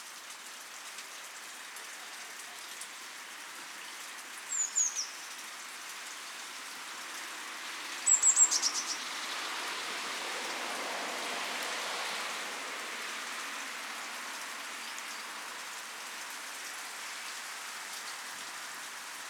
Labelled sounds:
Eurasian Blue Tit (Cyanistes caeruleus)
- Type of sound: call